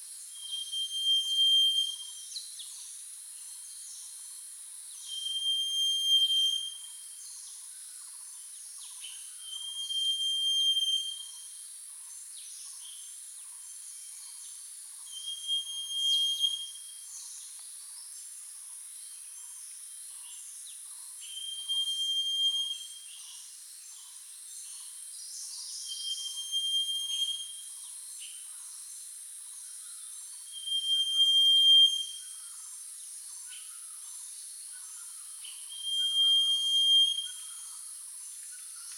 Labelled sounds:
Green Cochoa (Cochoa viridis)
- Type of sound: song